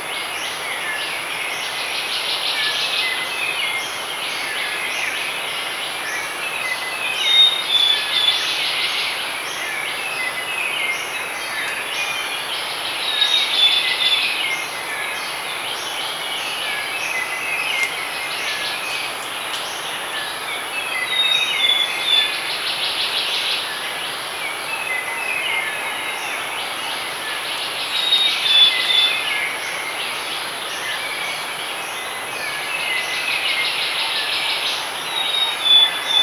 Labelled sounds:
Swynnerton's Robin (Swynnertonia swynnertoni)
- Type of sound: song